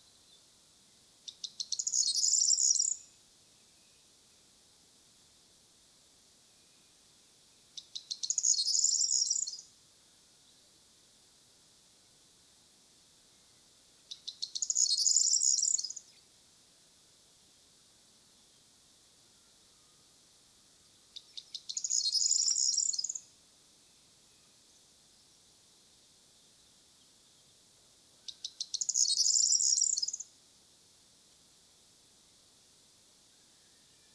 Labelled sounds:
Corn Bunting (Emberiza calandra)
- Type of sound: song